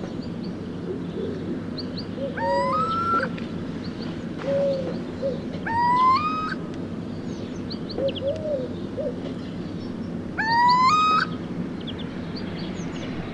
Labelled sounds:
Little Owl (Athene noctua)
- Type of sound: song